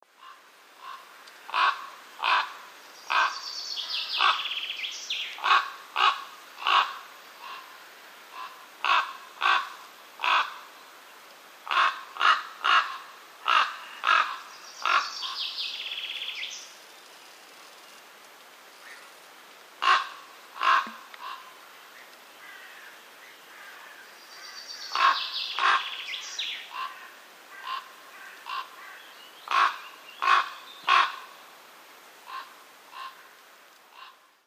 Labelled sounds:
Northern Raven (Corvus corax)
- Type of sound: call
- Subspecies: corax
- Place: Mülldeponie Raderach FN, Germany
- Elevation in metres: 440
- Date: 2013-07-21 14:30